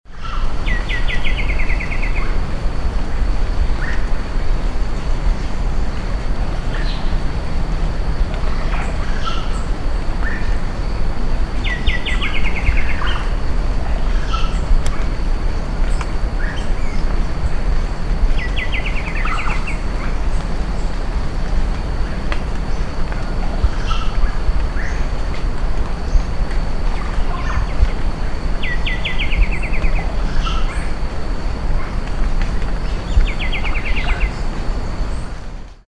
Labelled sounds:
White-winged Becard (Pachyramphus polychopterus)
- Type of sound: song
- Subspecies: nigriventris
- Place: Above Cirialo, Cusco, Peru
- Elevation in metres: 1100
- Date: 2009-04-02 07:00